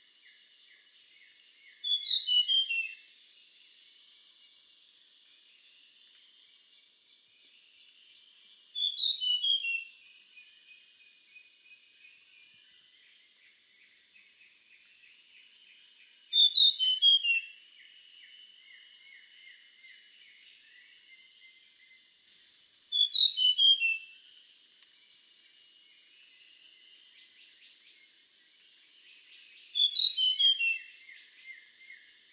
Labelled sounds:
Indochinese Blue Flycatcher (Cyornis sumatrensis)
- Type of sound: song